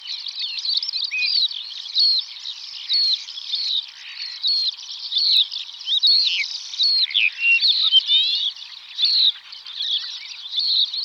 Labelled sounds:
Dupont's Lark (Chersophilus duponti)
- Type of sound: song
- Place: Campo de Belchite (near Codo), Zaragoza, Aragon, Spain
- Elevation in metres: 260
- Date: 2022-05-18 06:00